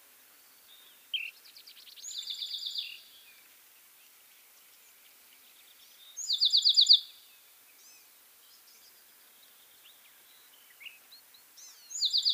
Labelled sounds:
Bewick's Wren (Thryomanes bewickii)
- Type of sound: song